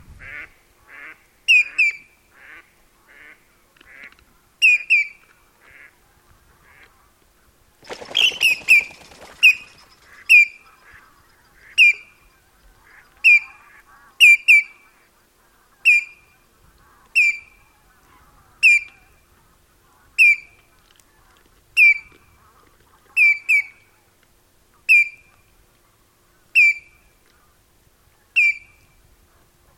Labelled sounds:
Common Greenshank (Tringa nebularia)
- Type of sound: call
- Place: białostocki, podlaskie, Poland
- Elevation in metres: 140
- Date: 2015-09-29 22:00